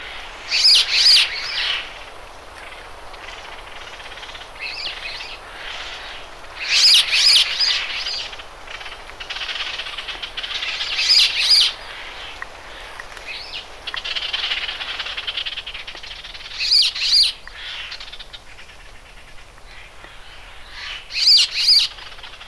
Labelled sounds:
Dwarf Jay (Cyanolyca nanus)
- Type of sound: call
- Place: Cerro San Felipe (La Cumbre), Oaxaca, Mexico
- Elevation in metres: 2600
- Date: 2001-03-21 10:00
- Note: ID certainty 100%. (Archiv. tape 125 side B track 7 seq. A)